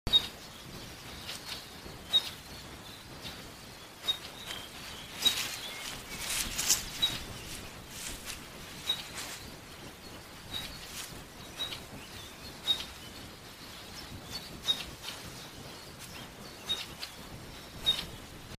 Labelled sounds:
Bluethroat (Luscinia svecica)
- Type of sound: alarm call
- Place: Pereboomsgat, Netherlands
- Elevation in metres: 5
- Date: 2012-05-24